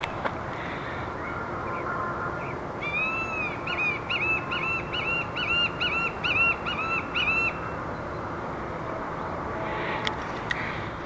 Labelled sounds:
White-tailed Hawk (Geranoaetus albicaudatus)
- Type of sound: flight call
- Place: Jiménez, Lara, Venezuela
- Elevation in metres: 700
- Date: 2011-03-18 09:00